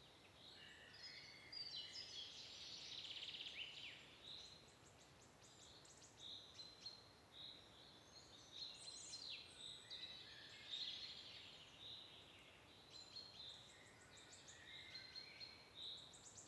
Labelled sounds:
Wood Warbler (Phylloscopus sibilatrix)
- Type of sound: song